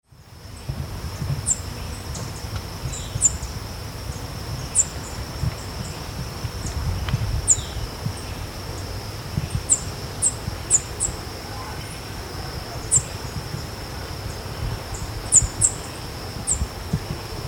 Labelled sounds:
Blue-browed Tanager (Tangara cyanotis)
- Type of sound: call
- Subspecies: lutleyi
- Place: Zamora-Chinchipe: Chinapinza, Ecuador
- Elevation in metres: 1665
- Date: 2001-05-31 13:00